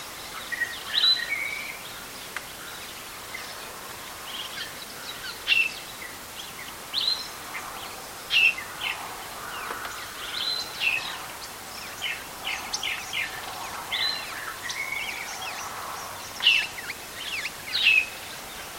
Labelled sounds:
Lesser Swamp Warbler (Acrocephalus gracilirostris)
- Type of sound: song
- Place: Graaff-Reinet, Western District, Eastern Cape, South Africa
- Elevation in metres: 700
- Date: 2019-04-08 09:00